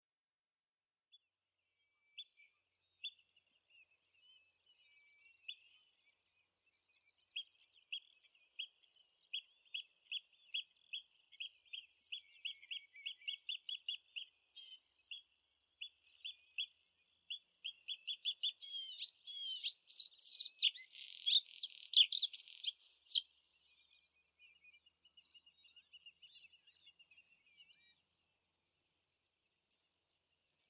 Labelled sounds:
Bluethroat (Luscinia svecica)